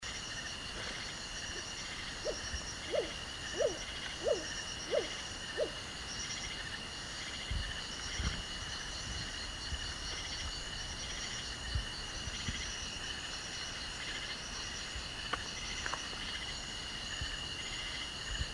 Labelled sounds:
Mottled Owl (Strix virgata)
- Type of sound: song
- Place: Rancho Cielito, Tamaulipas, Mexico
- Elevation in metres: 140
- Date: 1991-08-02